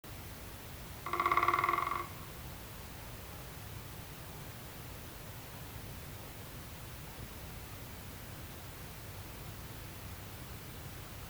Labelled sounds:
Great Spotted Woodpecker (Dendrocopos major)
- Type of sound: drumming
- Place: Torre do Pinhão, Vila Pouca de Aguiar, Vila Real, Portugal
- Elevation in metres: 750
- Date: 2018-04-14 09:30